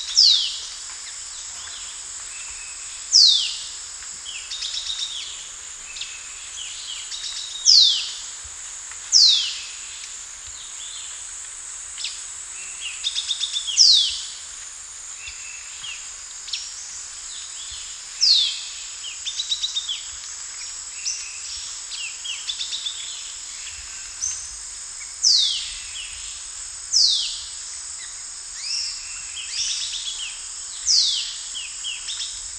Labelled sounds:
Fulvous Shrike-Tanager (Lanio fulvus)
- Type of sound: call